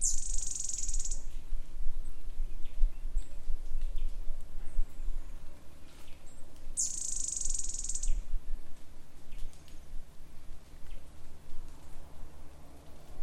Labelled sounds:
Cinnamon Flycatcher (Pyrrhomyias cinnamomeus)
- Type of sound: song